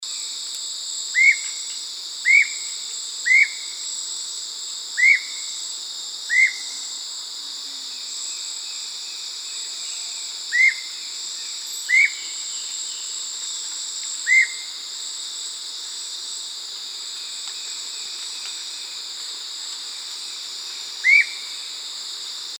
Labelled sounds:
White-fronted Manakin (Lepidothrix serena)
- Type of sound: call
- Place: Serra do Navio, AP, Brazil
- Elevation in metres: 170
- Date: 2000-12-02 09:39
- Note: Trail through forest, off road from football pitch beside river towards hotel - calls by male after playback - natural voice was the same call given at much longer intervals - bird was perched on a horizontal twig, 2m above ground, 10m from mic